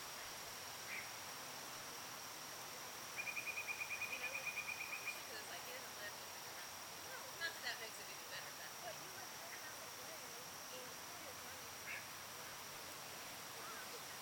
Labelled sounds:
Yellow-breasted Chat (Icteria virens)
- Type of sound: song